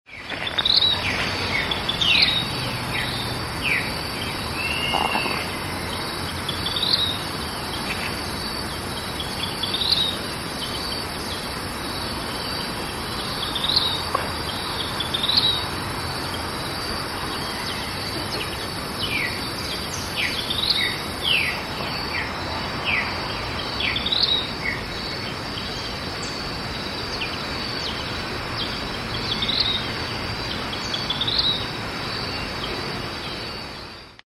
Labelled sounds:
Vermilion Flycatcher (Pyrocephalus obscurus)
- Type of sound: song
- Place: Corredor Ecológico La Dulcera // Sector La Bombonera, Pereira, Risaralda, Colombia
- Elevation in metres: 1400
- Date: 2019-02-19 05:30